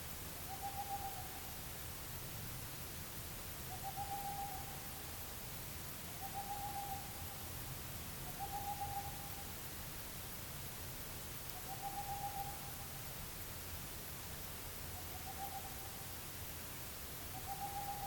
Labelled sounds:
Boreal Owl (Aegolius funereus)
- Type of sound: song